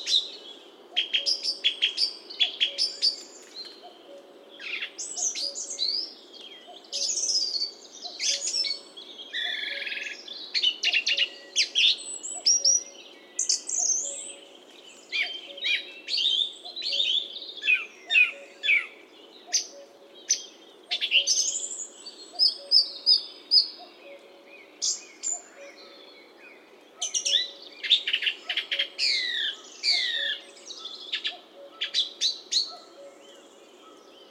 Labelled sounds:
Song Thrush (Turdus philomelos)
- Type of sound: song